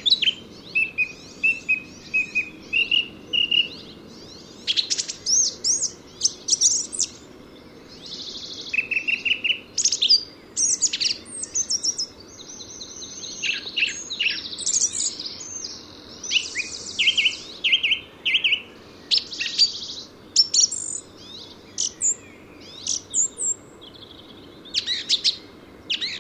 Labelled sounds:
Song Thrush (Turdus philomelos)
- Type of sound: song